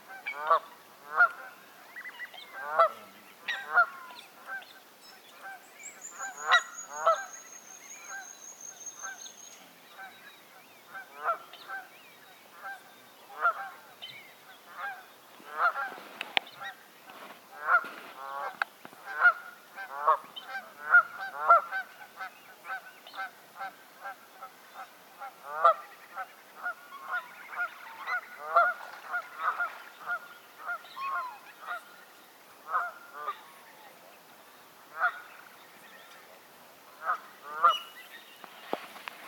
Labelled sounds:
Canada Goose (Branta canadensis)